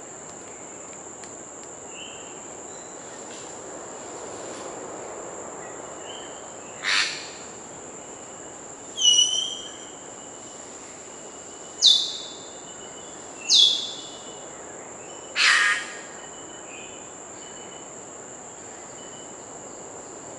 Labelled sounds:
Grey Parrot (Psittacus erithacus)
- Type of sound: call